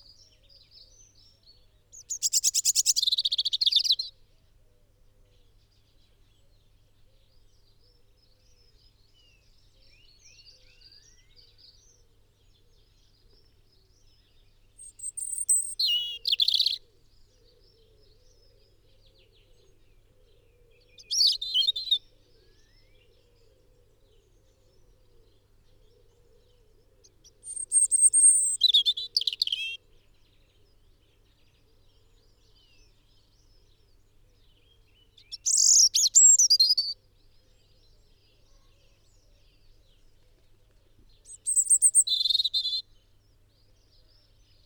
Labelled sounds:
European Robin (Erithacus rubecula)
- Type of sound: song